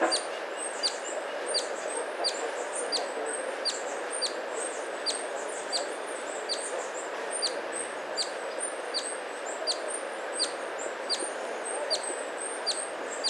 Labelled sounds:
Long-billed Starthroat (Heliomaster longirostris)
- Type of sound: call
- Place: Vilcabamba, Loja, Ecuador
- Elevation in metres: 1600
- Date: 2022-02-11 10:00